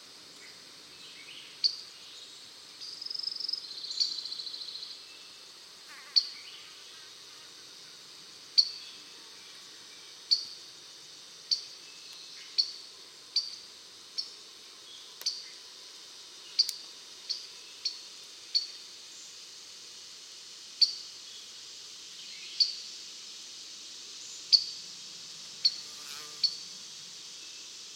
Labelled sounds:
Blue Grosbeak (Passerina caerulea)
- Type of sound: call